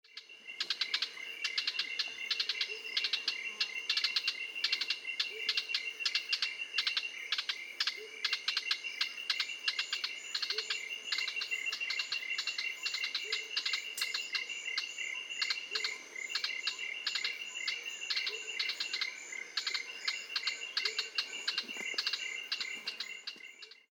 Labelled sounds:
Olive Sunbird (Cyanomitra olivacea)
- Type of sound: alarm call
- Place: Abrafo forest, Ghana
- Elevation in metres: 190
- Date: 2017-11-10 08:35